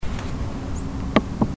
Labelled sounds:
Cinnamon Warbling Finch (Poospiza ornata)
- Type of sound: call
- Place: Aeropuerto de la ciudad de La Rioja, prov. La Rioja, Argentina
- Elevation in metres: 200
- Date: 2012-04-24